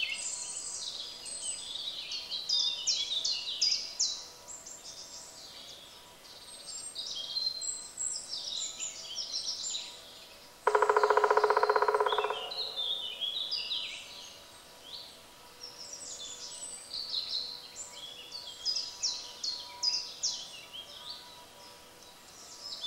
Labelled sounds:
Black Woodpecker (Dryocopus martius)